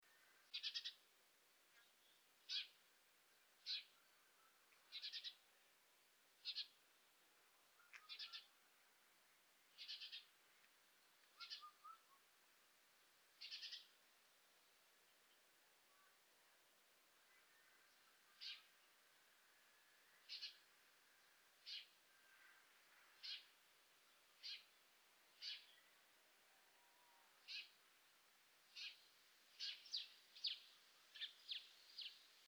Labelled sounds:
Eurasian Tree Sparrow (Passer montanus)
- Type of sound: call
- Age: adult
- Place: Farm, Fengxian, Shang Hai Shi, China
- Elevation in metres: 0
- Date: 2018-05-06 10:36